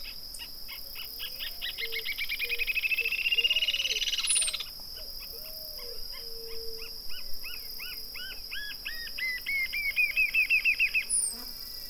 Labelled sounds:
Rufous-tailed Jacamar (Galbula ruficauda)
- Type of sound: song
- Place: Botucatu, São Paulo, Brazil
- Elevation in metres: 850
- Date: 2018-12-29 09:00